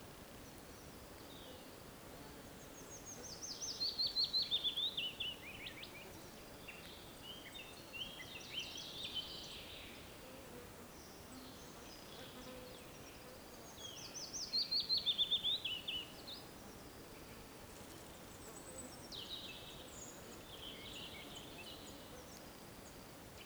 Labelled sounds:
Willow Warbler (Phylloscopus trochilus)
- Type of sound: song